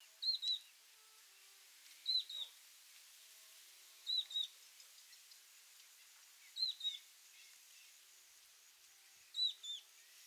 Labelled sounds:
Yellow-bellied Prinia (Prinia flaviventris)
- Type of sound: call
- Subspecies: sonitans
- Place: Hai Nan Sheng, China
- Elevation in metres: 10
- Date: 2023-01-30 17:15